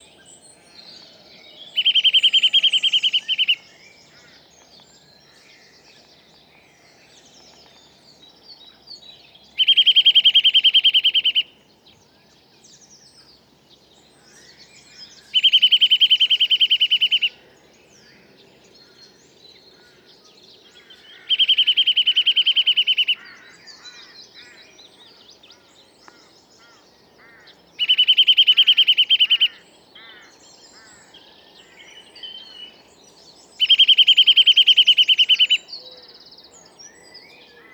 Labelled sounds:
Eurasian Nuthatch (Sitta europaea)
- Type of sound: song
- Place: near Capheaton, Northumberland, England, United Kingdom
- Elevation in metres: 190
- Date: 2015-04-17 07:00
- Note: trill song